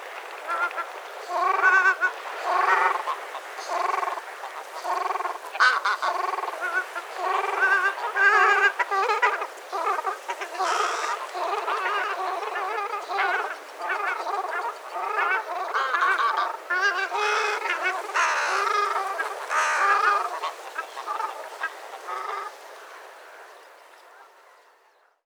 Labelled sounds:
Ruddy Shelduck (Tadorna ferruginea)
- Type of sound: flight call
- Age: adult
- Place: Chablais de Cudrefin, VD, Switzerland
- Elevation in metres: 420
- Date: 2022-10-16 18:30